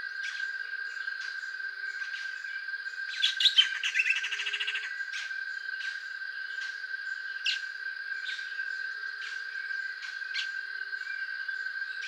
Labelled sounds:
Black-headed Saltator (Saltator atriceps)
- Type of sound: dawn song